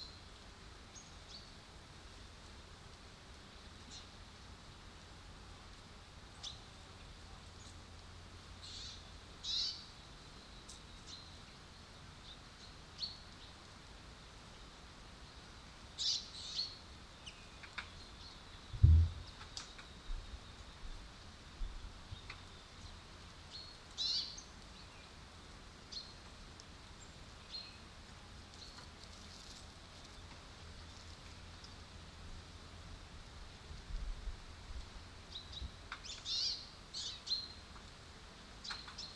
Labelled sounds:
Brambling (Fringilla montifringilla)
- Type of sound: call